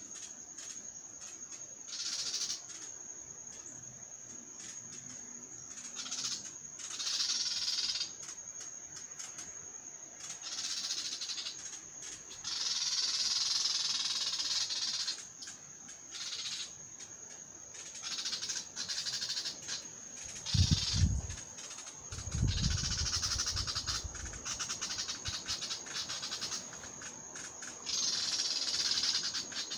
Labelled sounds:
Bay Wren (Cantorchilus nigricapillus)
- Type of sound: call